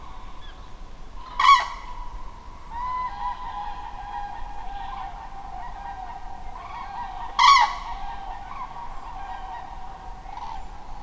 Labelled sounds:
Common Crane (Grus grus)
- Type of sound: call, flight call
- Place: Görlitz (near Rietschen), Dresden, Sachsen, Germany
- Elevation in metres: 150
- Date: 2017-08-03 05:30